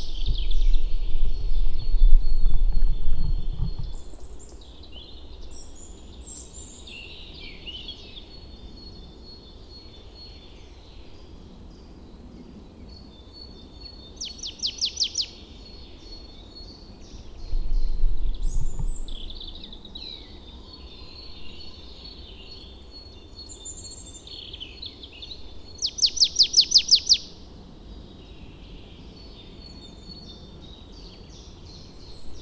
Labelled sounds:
Marsh Tit (Poecile palustris)
- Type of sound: song